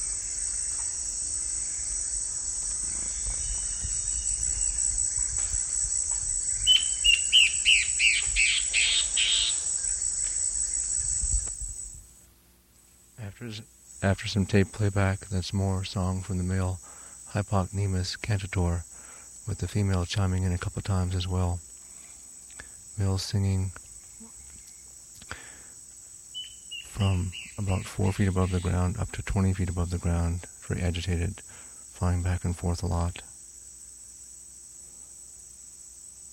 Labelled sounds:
Peruvian Warbling Antbird (Hypocnemis peruviana)
- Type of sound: song